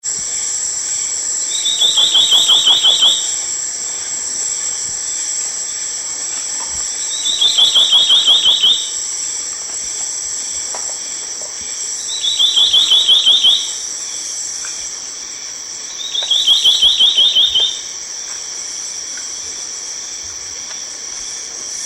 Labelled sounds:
Lilac Kingfisher (Cittura cyanotis)
- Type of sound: call, song
- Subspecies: cyanotis
- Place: Dumoga Bone National Park, Sulawesi, Indonesia
- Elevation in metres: 1300
- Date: 1989-07-20 08:30
- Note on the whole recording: Call 4 notes in repeat after 10 sec